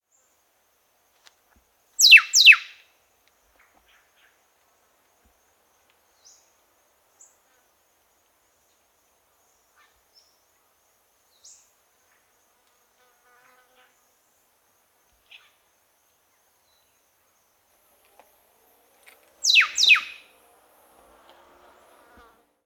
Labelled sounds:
Eastern Whipbird (Psophodes olivaceus)
- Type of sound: call
- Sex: female
- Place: Barren Grounds Nature Reserve, New South Wales, Australia
- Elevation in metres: 600
- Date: 2016-12-04 09:00
- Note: Female calling while feeding